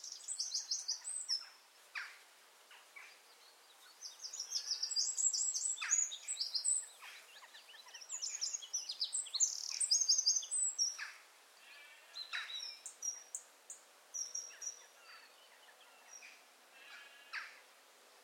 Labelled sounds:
Eurasian Wren (Troglodytes troglodytes)
- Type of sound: song